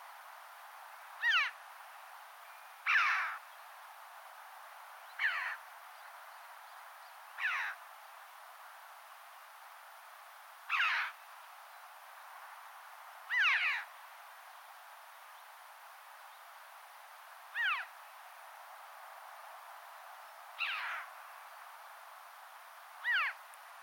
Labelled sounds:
Red-billed Chough (Pyrrhocorax pyrrhocorax)
- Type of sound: call